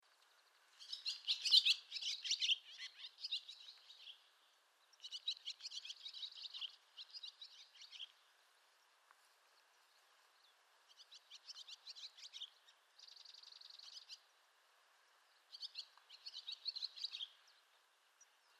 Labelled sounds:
Barn Swallow (Hirundo rustica)
- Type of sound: song
- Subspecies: erythrogaster
- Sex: male
- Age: adult
- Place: P.N. Cascada de Basaseachic, Chihuahua, Mexico
- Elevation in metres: 2000
- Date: 2021-08-13 06:10
- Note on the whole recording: singing in flight, which was rapid and low, 3-10 m up on a misty morning, then, after 2:45, more continuous from inside a portico, where presumably its nest is and it is perched; the flight portion is of greatly variable volume and quality (some of it is good)